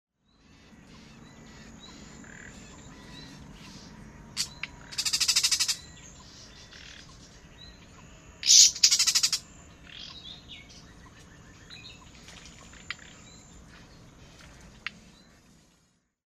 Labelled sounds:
Common Nightingale (Luscinia megarhynchos)
- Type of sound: call
- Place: Palude del Busatello, Verona, Veneto, Italy
- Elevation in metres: 10
- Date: 2018-08-17 07:00
- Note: Filtered for low frequencies at 350 Hz